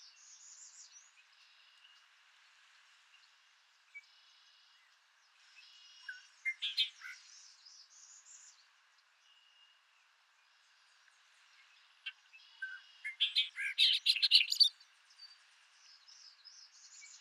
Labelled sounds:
Bobolink (Dolichonyx oryzivorus)
- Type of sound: song